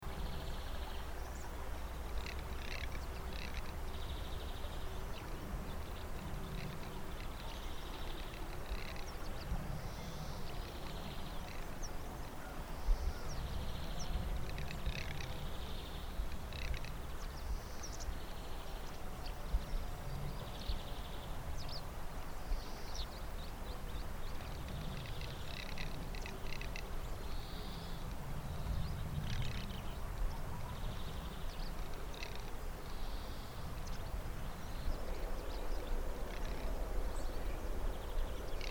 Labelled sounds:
Garganey (Spatula querquedula)
- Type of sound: call
- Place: Ortiga, Mação, Santarém, Portugal
- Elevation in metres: 50
- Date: 2015-03-14 11:30